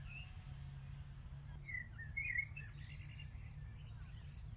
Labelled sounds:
Common Blackbird (Turdus merula)
- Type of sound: song
- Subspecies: merula
- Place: Gmina Kęty (near Kęty), Powiat oświęcimski, Małopolskie, Poland
- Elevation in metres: 280
- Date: 2021-04-29 18:15